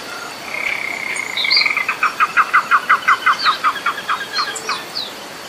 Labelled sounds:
Dark-billed Cuckoo (Coccyzus melacoryphus)
- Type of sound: song
- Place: Sítio Pau Preto, Potengi-CE, Ceará, Brazil
- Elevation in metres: 550
- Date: 2019-01-05 7:57